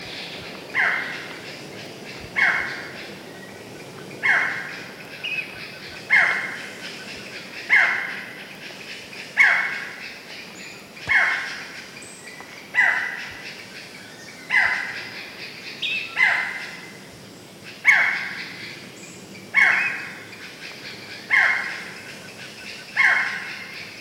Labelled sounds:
Barred Forest Falcon (Micrastur ruficollis)
- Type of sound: song
- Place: El Pauji road, Bolivar 750 -, Venezuela
- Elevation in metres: 950
- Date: 2002-07-31 08:30